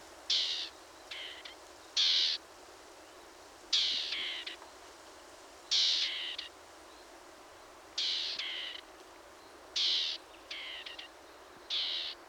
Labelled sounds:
Dartford Warbler (Curruca undata)
- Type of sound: call